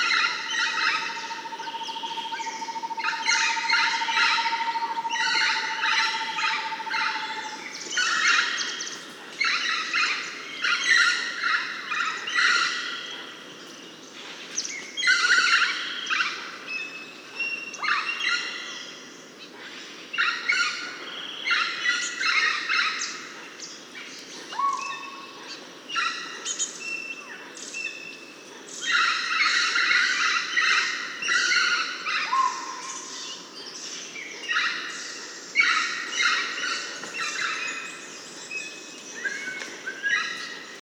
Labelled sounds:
Great Slaty Woodpecker (Mulleripicus pulverulentus)
- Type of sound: call